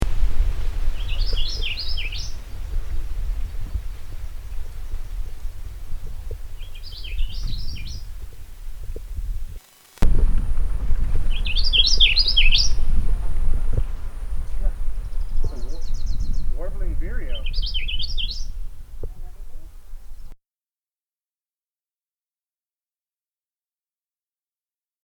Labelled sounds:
Warbling Vireo (Vireo gilvus)
- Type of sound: song
- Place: Oaxaca, Teotitlan del Valle, Mexico
- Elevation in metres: 1800
- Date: 2011-05-20
- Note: sub species breeding in Oaxaca, well different song than the northern sub species